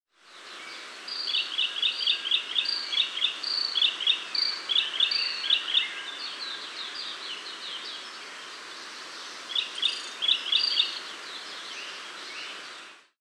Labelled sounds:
Bar-throated Apalis (Apalis thoracica)
- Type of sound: song
- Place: Chowo forest, Nyika NP, Zambia
- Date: 2017-12-09 05:15
- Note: Duet with female rattle